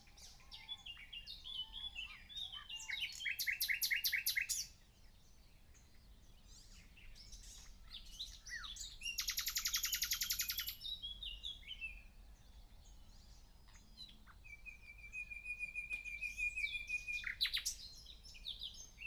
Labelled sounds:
Common Nightingale (Luscinia megarhynchos)
- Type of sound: song
- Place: near Lindow (Mark), Brandenburg, Germany
- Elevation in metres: 60
- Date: 2017-06-04 05:30